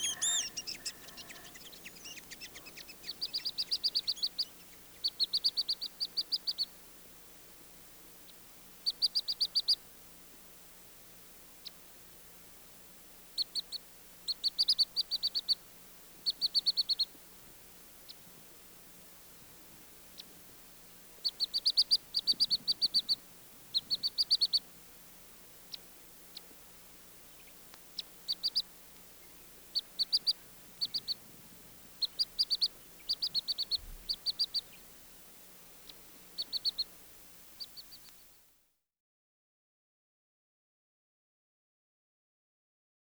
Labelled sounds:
Pygmy Nuthatch (Sitta pygmaea)